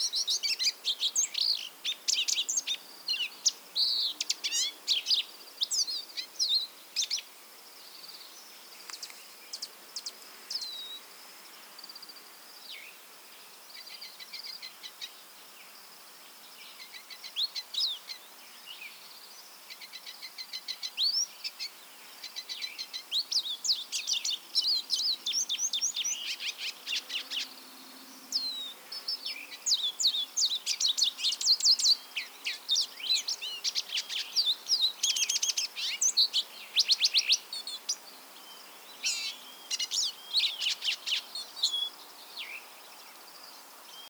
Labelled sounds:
Lesser Goldfinch (Spinus psaltria)
- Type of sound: song